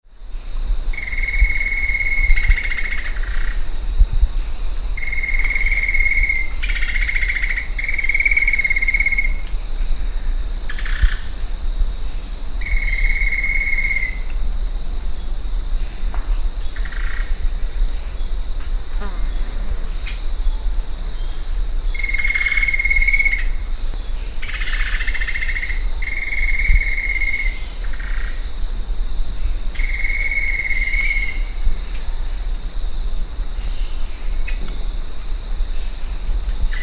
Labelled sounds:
Trilling Gnatwren (Ramphocaenus melanurus)
- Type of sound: song
- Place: Madre Selva, Loreto, Peru
- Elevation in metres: 100
- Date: 2009-05-02 14:10